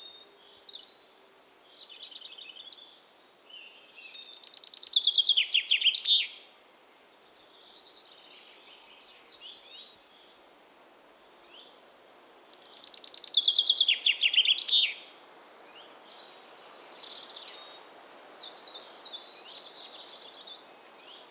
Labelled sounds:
Common Chaffinch (Fringilla coelebs)
- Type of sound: song